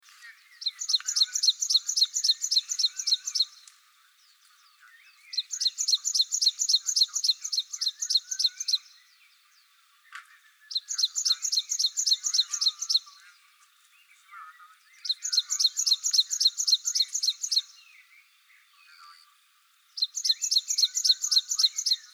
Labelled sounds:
Japanese Tit (Parus minor)
- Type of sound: song
- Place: Dongzhai - Linsghan Temple Road, China
- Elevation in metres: 300
- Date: 2012-06-02 06:00